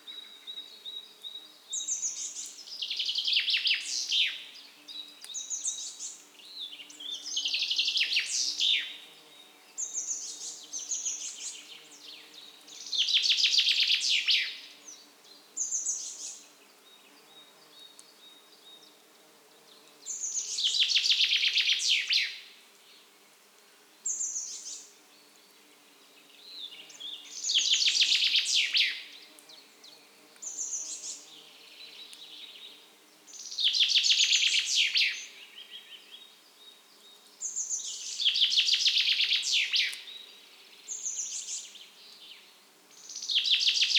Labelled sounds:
Common Chaffinch (Fringilla coelebs)
- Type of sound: song